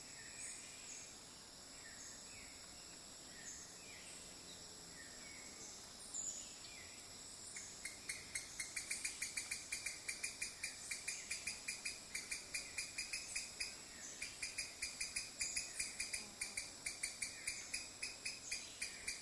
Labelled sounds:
Helmeted Pygmy Tyrant (Lophotriccus galeatus)
- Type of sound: song